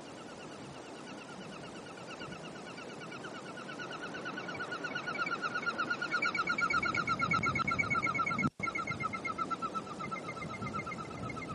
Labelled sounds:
Common Goldeneye (Bucephala clangula)
- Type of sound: wing whistle